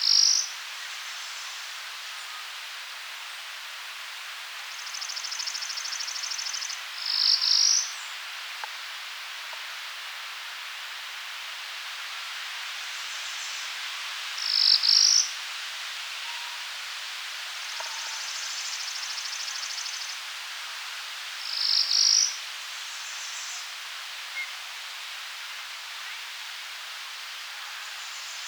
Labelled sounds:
Cerulean Warbler (Setophaga cerulea)
- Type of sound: song